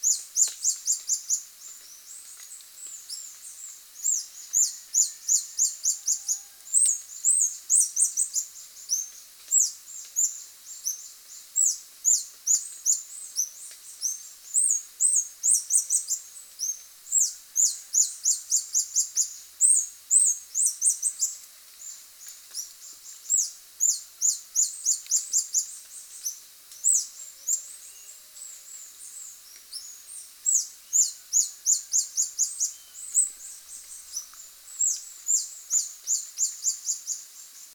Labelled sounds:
Reddish Hermit (Phaethornis ruber)
- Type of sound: song